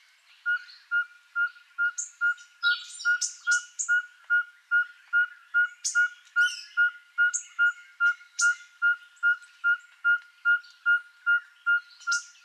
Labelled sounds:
Colima Pygmy Owl (Glaucidium palmarum)
- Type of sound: song